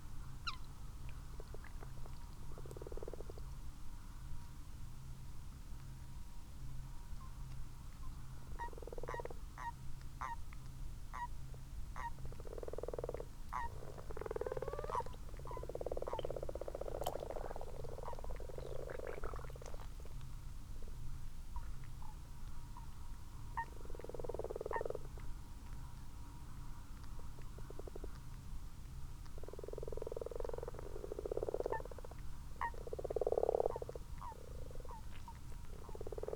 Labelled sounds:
Common Frog (Rana temporaria)
- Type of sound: advertisement call